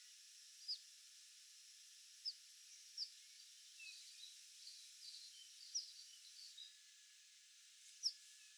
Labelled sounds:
Western Yellow Wagtail (Motacilla flava)
- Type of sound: flight call
- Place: Montpellier, Hérault, Languedoc-Roussillon, France
- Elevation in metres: 50
- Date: 2020-04-04 07:22